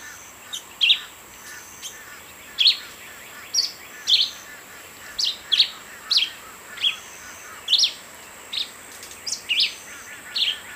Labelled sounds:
Yellow-green Vireo (Vireo flavoviridis)
- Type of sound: song